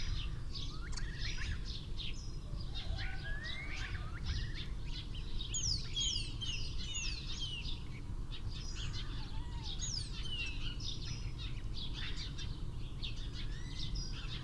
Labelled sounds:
Common Starling (Sturnus vulgaris)